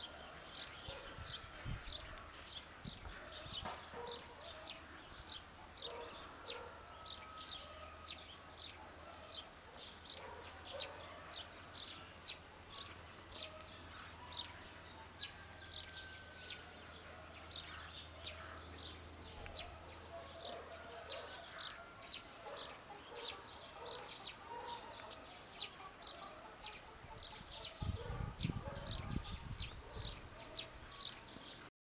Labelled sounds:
House Sparrow (Passer domesticus)
- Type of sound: call